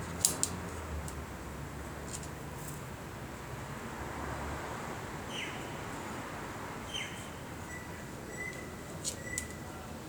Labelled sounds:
Common Myna (Acridotheres tristis)
- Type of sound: song